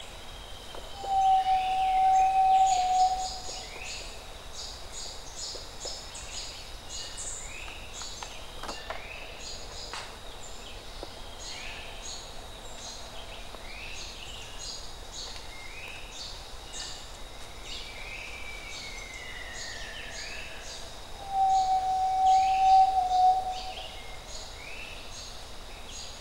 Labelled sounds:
Slaty-breasted Tinamou (Crypturellus boucardi)
- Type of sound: song
- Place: Bonampak, Chiapas, Mexico
- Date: 2003-04-11 10:15
- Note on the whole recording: ID certainty 100%. (Archiv. tape 164 side A track 31 seq. A)